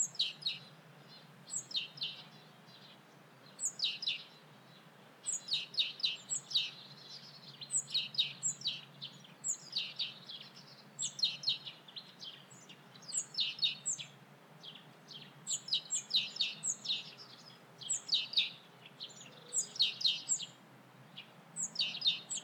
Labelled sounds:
Great Tit (Parus major)
- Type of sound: call